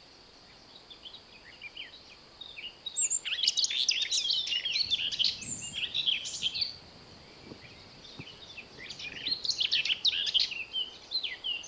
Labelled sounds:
Common Whitethroat (Curruca communis)